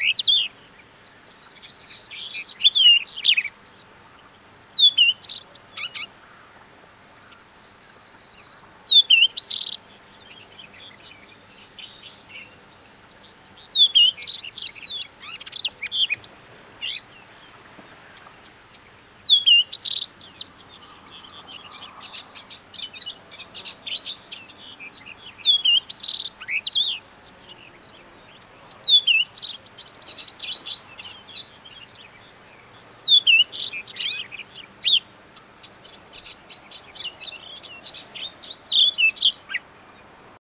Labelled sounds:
Rufous-tailed Scrub Robin (Cercotrichas galactotes)
- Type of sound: song